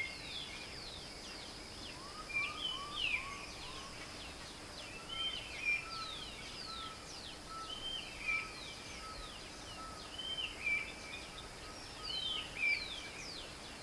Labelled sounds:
Great Thrush (Turdus fuscater)